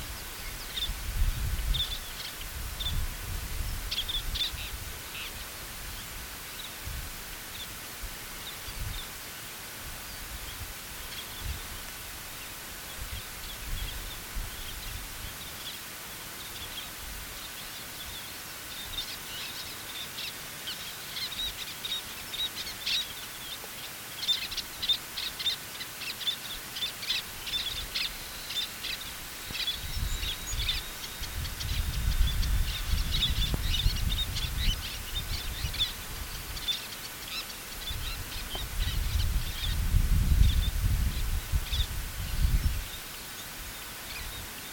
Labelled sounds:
Least Tern (Sternula antillarum)
- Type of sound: song